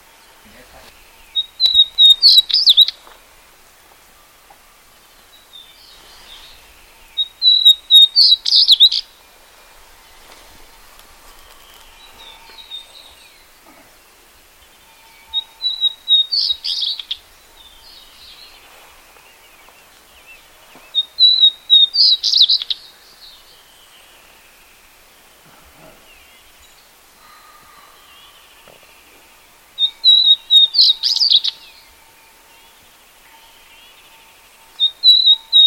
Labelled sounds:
White-bellied Redstart (Luscinia phaenicuroides)
- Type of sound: song
- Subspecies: ichangensis
- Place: Beishan National Forest Park, Haidong, Qinghai, China
- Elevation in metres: 3200
- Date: 2014-07-01 07:30
- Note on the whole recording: From a young male